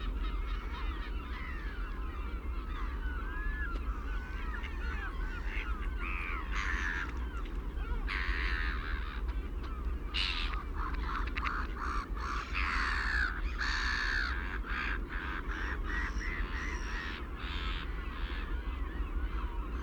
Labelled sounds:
Black-headed Gull (Chroicocephalus ridibundus)